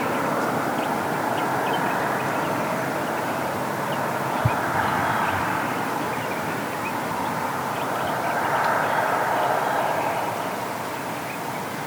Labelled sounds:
Blakiston's Fish Owl (Bubo blakistoni)
- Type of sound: song